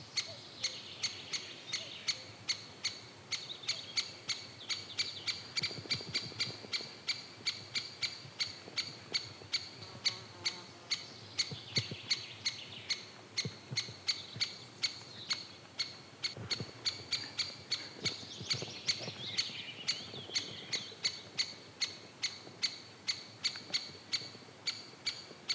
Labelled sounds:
Great Spotted Woodpecker (Dendrocopos major)
- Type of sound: call